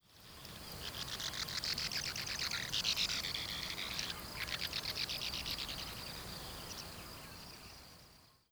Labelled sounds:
Sand Martin (Riparia riparia)
- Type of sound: flight call
- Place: Tierra de Tábara (near Moreruela de Tábara), Zamora, Castile and León, Spain
- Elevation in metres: 700
- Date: 2023-06-07 19:00